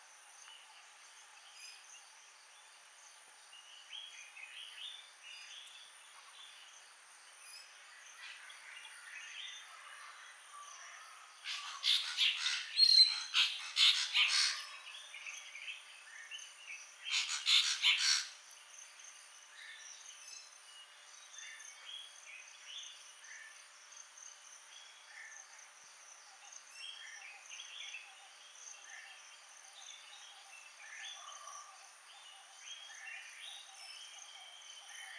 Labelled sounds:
White-crowned Robin-Chat (Cossypha albicapillus)